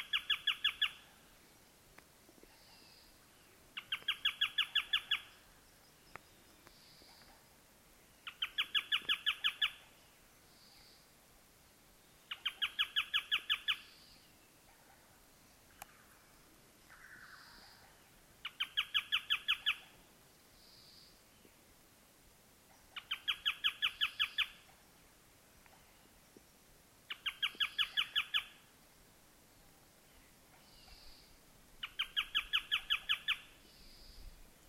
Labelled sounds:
Ochre-flanked Tapaculo (Eugralla paradoxa)
- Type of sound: song